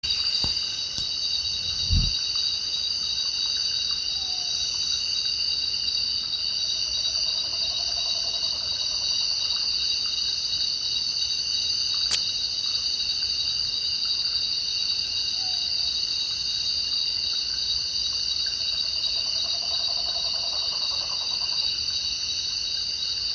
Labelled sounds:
Black-capped Screech Owl (Megascops atricapilla)
- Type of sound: alarm call
- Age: adult
- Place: Parque Nacional Iguazú (Ruta 101), Argentina
- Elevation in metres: 240
- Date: 2022-04-24 21:30
- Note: Arroyo con tacuarales y lianas